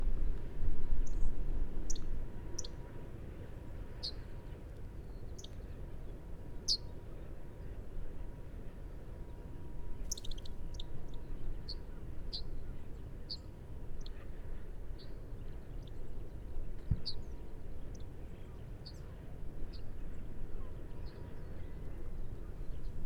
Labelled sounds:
Yellowhammer (Emberiza citrinella)
- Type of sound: call
- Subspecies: citrinella
- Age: adult
- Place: Ryedale District (near Helperthorpe), North Yorkshire, England, United Kingdom
- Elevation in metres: 80
- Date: 2020-02-25 07:58
- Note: Yellowhammer call ... parabolic ... not filtered ... background noise